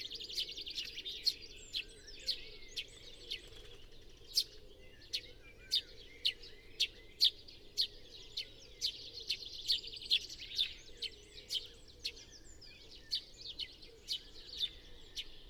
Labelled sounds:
Eurasian Tree Sparrow (Passer montanus)
- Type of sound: song
- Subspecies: montanus
- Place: Post Box (near Helperthorpe), North Yorkshire, England, United Kingdom
- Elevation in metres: 80
- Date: 2022-04-21 05:30